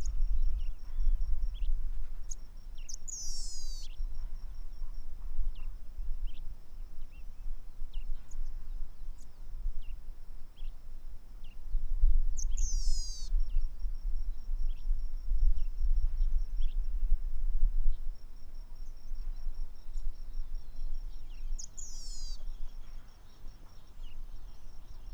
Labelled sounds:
Yellowish Pipit (Anthus lutescens)
- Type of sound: song
- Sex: male
- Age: adult
- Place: Florianópolis, Florianópolis, State of Santa Catarina, Brazil
- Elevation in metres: 10
- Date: 2023-10-10 10:00